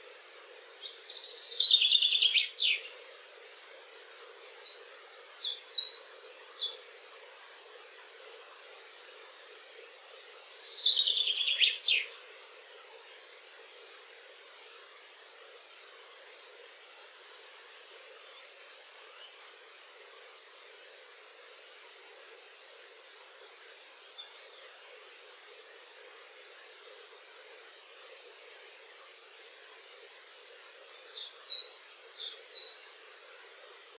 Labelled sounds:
Common Chaffinch (Fringilla coelebs)